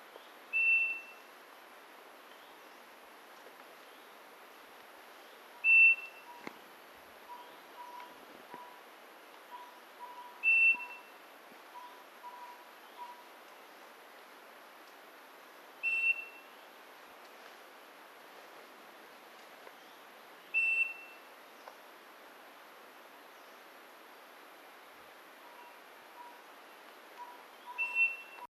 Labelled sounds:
Short-tailed Scimitar Babbler (Napothera danjoui)
- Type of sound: call